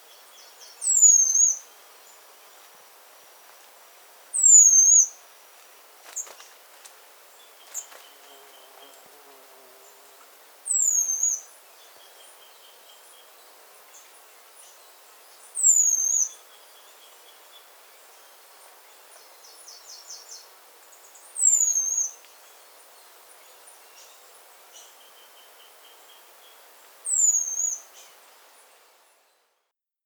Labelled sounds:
Purplish-mantled Tanager (Iridosornis porphyrocephalus)
- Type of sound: song
- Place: RNA Arrierito Anqioqueño, Anorí, Antioquia, Colombia
- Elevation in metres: 1600
- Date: 2020-03-10 09:00